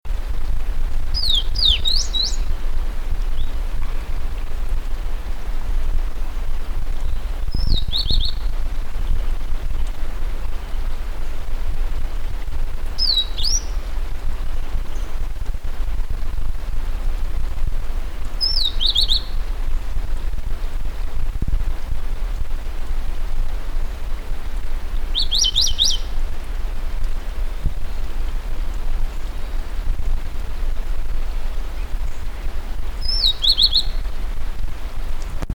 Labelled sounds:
Yellow-breasted Brushfinch (Atlapetes latinuchus)
- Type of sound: song
- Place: ACP Abra Patricia-Alto Nieva, San Martín, Peru
- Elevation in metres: 2000
- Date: 2005-02-14 12:15